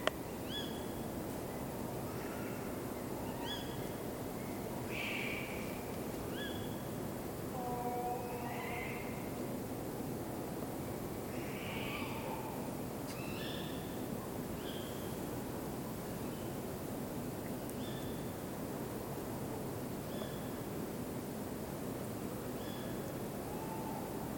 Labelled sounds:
Tawny Owl (Strix aluco)